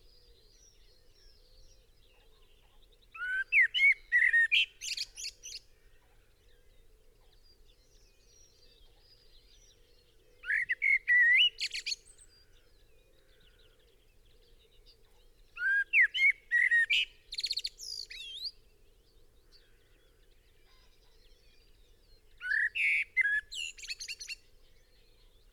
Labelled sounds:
Common Blackbird (Turdus merula)
- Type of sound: song